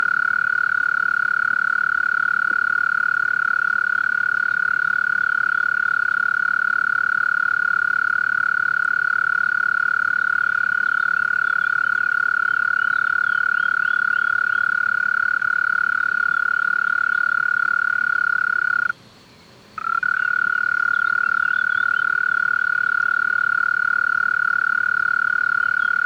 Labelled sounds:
European mole cricket (Gryllotalpa gryllotalpa)
- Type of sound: song
- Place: Macchia da Sole, TE, Italy
- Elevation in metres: 850
- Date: 2018-05-12 16:00